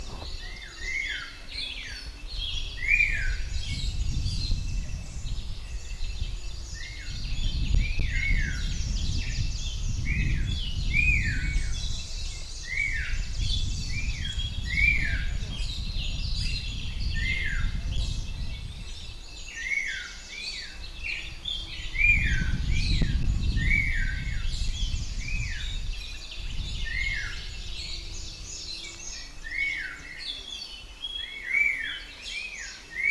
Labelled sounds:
Sao Tome Thrush (Turdus olivaceofuscus)
- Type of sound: song
- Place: Bom Successo, Sao Tome
- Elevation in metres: 1200
- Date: 2016-08-16 13:46
- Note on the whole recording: (sub?)song in plantation area below Bom Successo